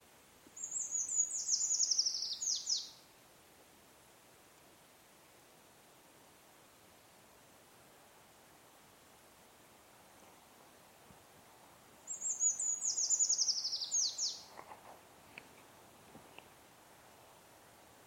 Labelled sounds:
Eurasian Treecreeper (Certhia familiaris)
- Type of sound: song
- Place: Laeva Parish, Tartu maakond, Estonia
- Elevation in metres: 50
- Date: 2016-03-25 09:30
- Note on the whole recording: Noise removal w/ Audacity